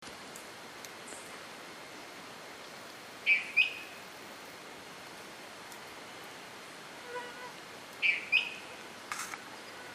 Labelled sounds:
Dwarf Tyrant-Manakin (Tyranneutes stolzmanni)
- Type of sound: song
- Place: Pontes e Lacerda, Mato Grosso, Brazil
- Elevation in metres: 260
- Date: 2013-01-13 08:00